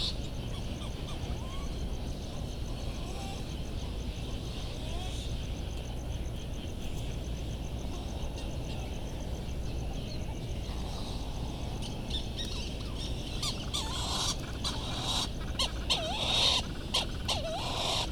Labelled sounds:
Bonin Petrel (Pterodroma hypoleuca)